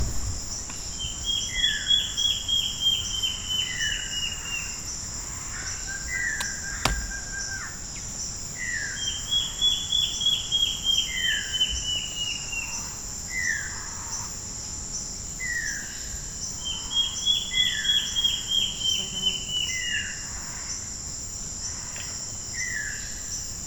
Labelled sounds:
Black-faced Antbird (Myrmoborus myotherinus)
- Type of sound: song
- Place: Peru
- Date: 2008-11-08
- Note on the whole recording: track T1817